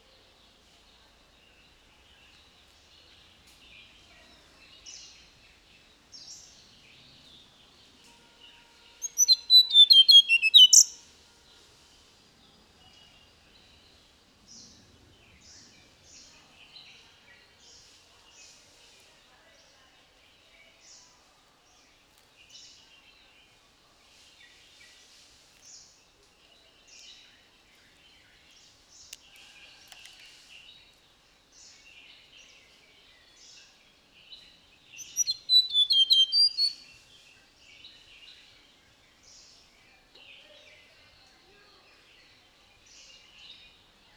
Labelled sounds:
Tickell's Blue Flycatcher (Cyornis tickelliae)
- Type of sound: song